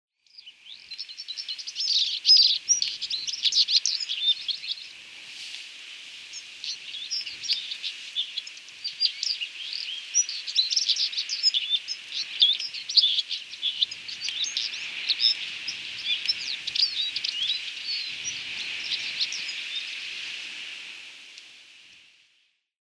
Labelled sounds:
Przevalski's Redstart (Phoenicurus alaschanicus)
- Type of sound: song
- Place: Alashan hills between Chaka and Dulan, Qinghai, China
- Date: 2019-07-08 17:00